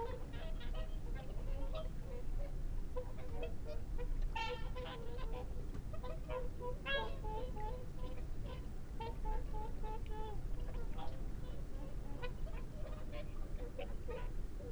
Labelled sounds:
Whooper Swan (Cygnus cygnus)